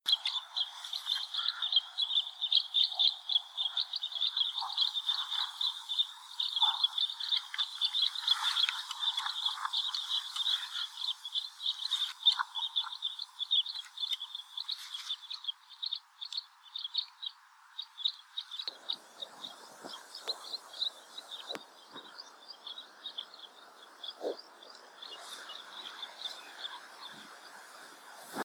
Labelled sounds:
Parrot Crossbill (Loxia pytyopsittacus)
- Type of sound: flight call
- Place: Kalmthout, Antwerp, Flanders, Belgium
- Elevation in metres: 30
- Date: 2013-12-31 9:00
- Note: mixed group (majority parrot and some red crossbill) of 20 individual flying over